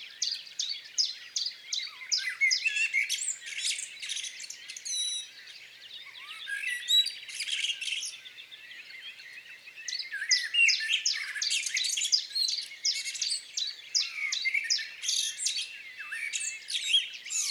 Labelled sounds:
Common Blackbird (Turdus merula)
- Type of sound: song